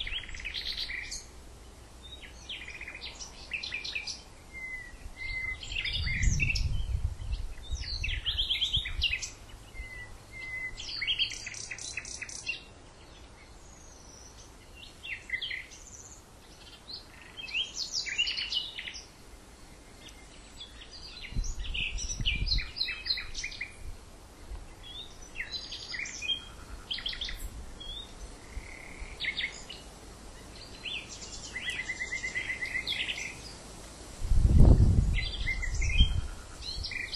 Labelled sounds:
Common Nightingale (Luscinia megarhynchos)
- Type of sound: song